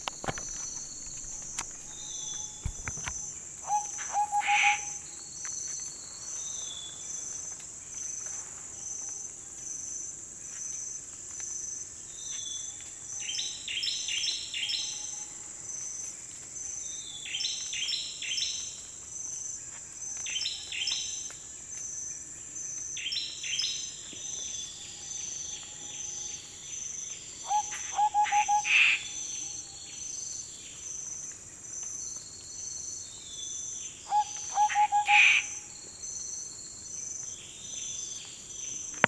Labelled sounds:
Fluffy-backed Tit-Babbler (Macronus ptilosus)
- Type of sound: call
- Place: Klias Forest Reserve, Beaufort, Sabah, Malaysia
- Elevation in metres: 10
- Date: 2017-04-10 07:30